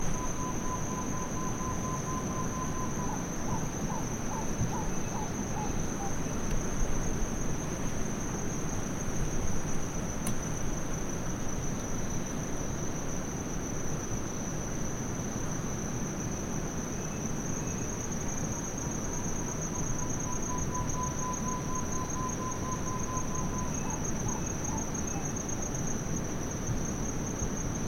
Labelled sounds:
Short-tailed Antthrush (Chamaeza campanisona)
- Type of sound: song
- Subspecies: punctigula
- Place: Old Loja-Zamora Road. Sabanilla, Zamora, Provincia de Zamora Chinchipe, Ecuador
- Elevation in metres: 1400
- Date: 2020-01-27 16:38